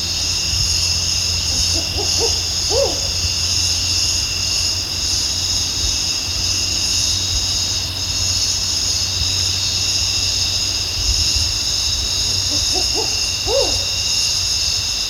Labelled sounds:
Black-and-white Owl (Strix nigrolineata)